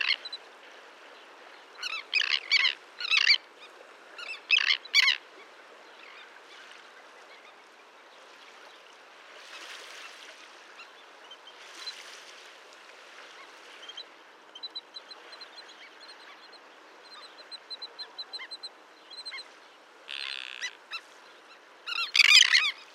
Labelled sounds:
Royal Tern (Thalasseus maximus)